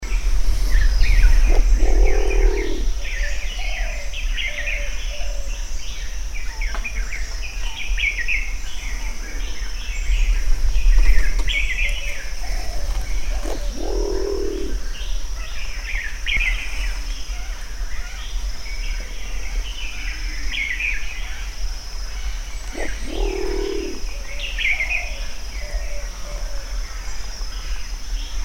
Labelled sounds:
Green Imperial Pigeon (Ducula aenea)
- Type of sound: call
- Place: Kaziranga National Park, Assam, India
- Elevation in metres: 90
- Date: 2015-01-24 08:00
- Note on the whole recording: Bird seen in a thick part of the woodland. There were two birds initially but one flew away. This one flew off too. Only "normalised" in Soundforge. No other post processing